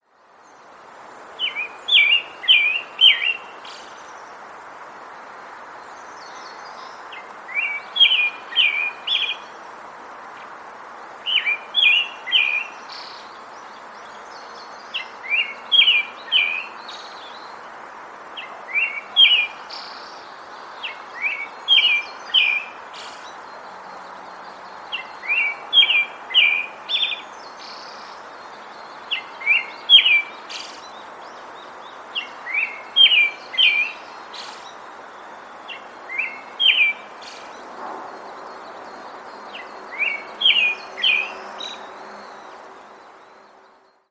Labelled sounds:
Pale Thrush (Turdus pallidus)
- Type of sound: song
- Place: West Daejeon, South Korea
- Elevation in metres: 80
- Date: 2012-04-28 08:34